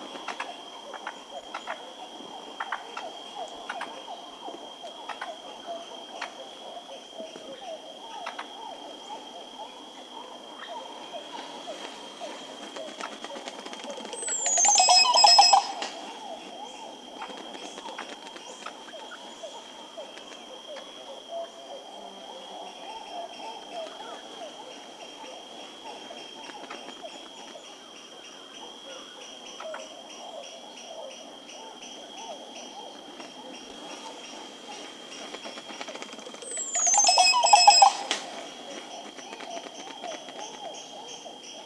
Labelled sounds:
Green Oropendola (Psarocolius viridis)